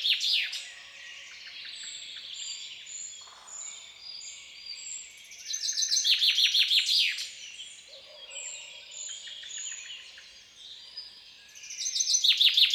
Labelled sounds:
Common Chaffinch (Fringilla coelebs)
- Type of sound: song